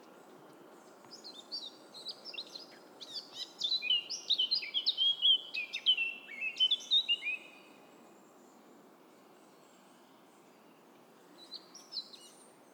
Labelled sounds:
Eurasian Blackcap (Sylvia atricapilla)
- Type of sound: song, subsong
- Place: Brumunddal, Langodden, Furnesfjorden, Norway
- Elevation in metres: 120
- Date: 2023-07-24 09:30